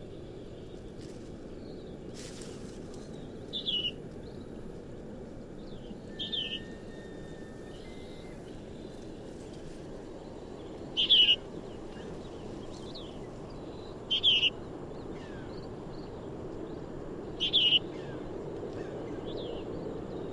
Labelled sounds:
Grey-crowned Yellowthroat (Geothlypis poliocephala)
- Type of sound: call